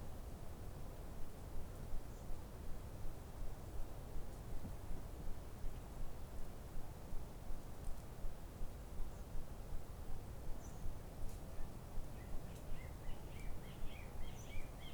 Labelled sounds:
Chatham Snipe (Coenocorypha pusilla)